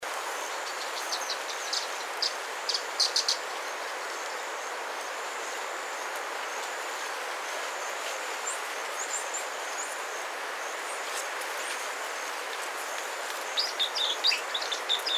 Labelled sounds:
Spot-throated Hummingbird (Thaumasius taczanowskii)
- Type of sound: call, flight call, song
- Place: Luya, Amazonas Region, Peru
- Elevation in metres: 1900
- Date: 2013-06-15 14:30
- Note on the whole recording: Natural calls with one song bout from an unseen bird in dense semi-arid second growth near village